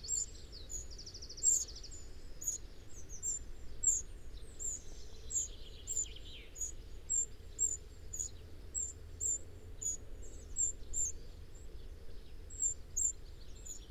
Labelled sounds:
Eurasian Wren (Troglodytes troglodytes)
- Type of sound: call